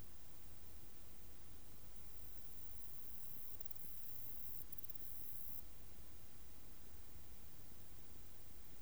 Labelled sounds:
Blackish Meadow Katydid (Conocephalus semivittatus)
- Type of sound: calling song
- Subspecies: semivittatus
- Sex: male
- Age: adult
- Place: New South Wales, Sydney, Australia
- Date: 1983-02-05 19:00
- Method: studio recording
- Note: Filename: cose8224_125.wav; light: position-detection lamp?; tape no.: R83-1; freisitzend, Mikroentfernung 8 cm; im Hintergrund CH4169 (Conocephalus albescens) singend (alternierend)